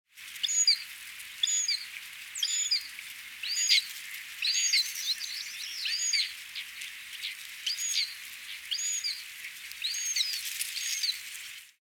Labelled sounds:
Western Marsh Harrier (Circus aeruginosus)
- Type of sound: begging call
- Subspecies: aeruginosus
- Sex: female
- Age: adult
- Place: powiat grodziski, Mazowieckie, Poland
- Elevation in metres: 110
- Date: 2021-04-26 06:00
- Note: with overtone Strong wind in the background